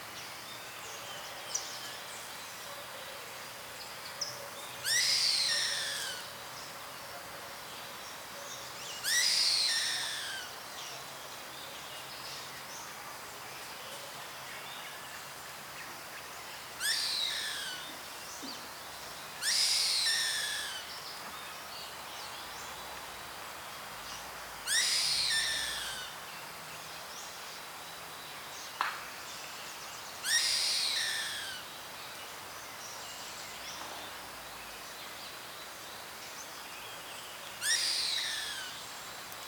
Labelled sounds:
Black Sparrowhawk (Accipiter melanoleucus)
- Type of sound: call